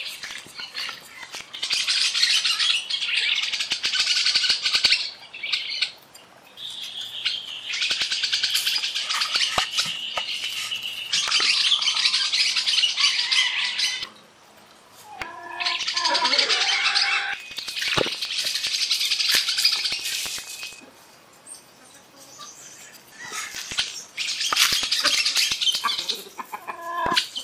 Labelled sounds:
Streaked Flycatcher (Myiodynastes maculatus)